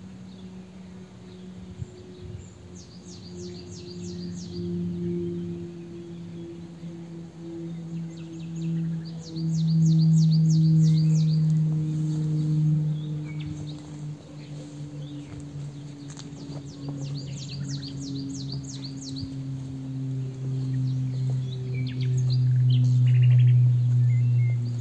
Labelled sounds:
Coal Tit (Periparus ater)
- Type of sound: song